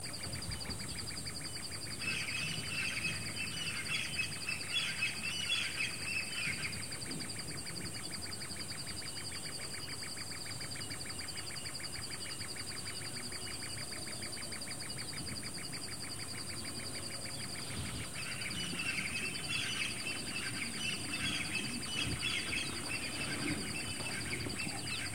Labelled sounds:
Slender-tailed Nightjar (Caprimulgus clarus)
- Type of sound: song
- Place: Kisongo, Arusha, Tanzania
- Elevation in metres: 600
- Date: 2011-11-24 06:00